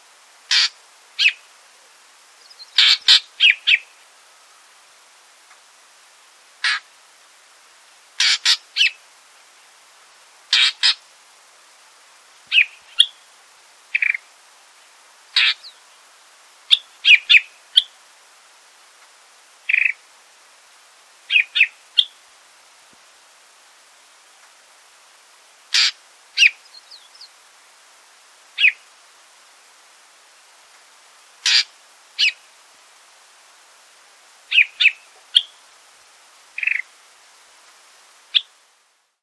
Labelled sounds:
Fork-tailed Drongo (Dicrurus adsimilis)